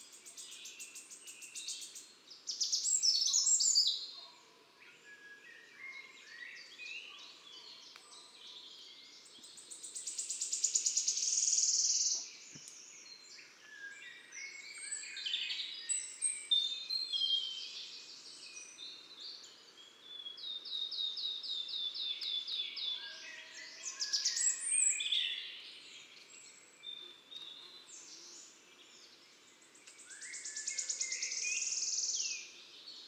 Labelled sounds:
Wood Warbler (Phylloscopus sibilatrix)
- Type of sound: song